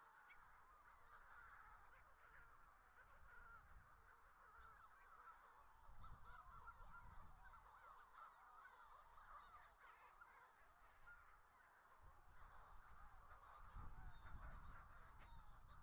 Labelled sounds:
Manx Shearwater (Puffinus puffinus)
- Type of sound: call